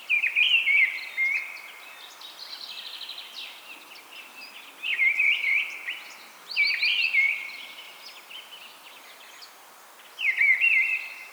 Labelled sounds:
Mistle Thrush (Turdus viscivorus)
- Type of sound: song